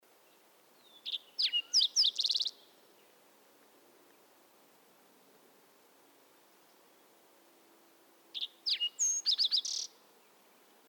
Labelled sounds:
Green-tailed Towhee (Pipilo chlorurus)
- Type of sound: song
- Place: Bluff Lake, San Bernardino Mountains, San Bernardino, California, United States
- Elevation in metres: 2300
- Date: 2001-05-22 18:40